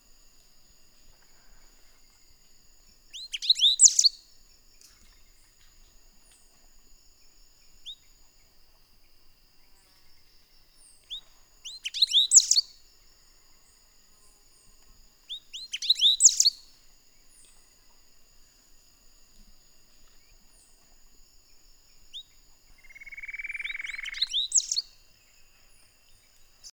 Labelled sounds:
Plumbeous Euphonia (Euphonia plumbea)
- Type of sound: song